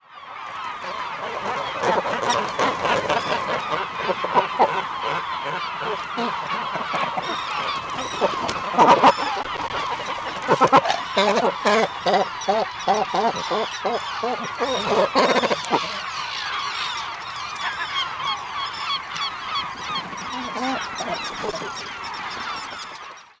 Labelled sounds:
Great Cormorant (Phalacrocorax carbo)
- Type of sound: call
- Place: Toolse, Haljala Parish, Lääne-Viru maakond, Estonia
- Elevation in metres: 0
- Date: 2022-06-11 10:30